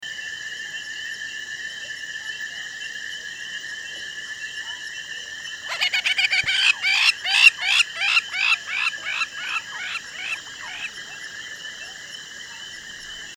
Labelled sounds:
Crowned Lapwing (Vanellus coronatus)
- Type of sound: flight call
- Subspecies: coronatus
- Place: Kimbale, east of Lilongwe, Lilongwe, Central Region, Malawi
- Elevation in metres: 1000
- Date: 2015-12-11 20:42